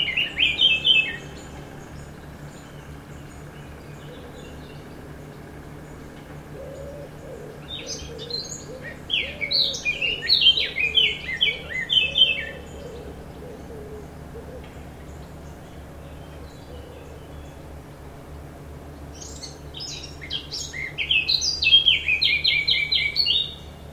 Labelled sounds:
Eurasian Blackcap (Sylvia atricapilla)
- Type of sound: song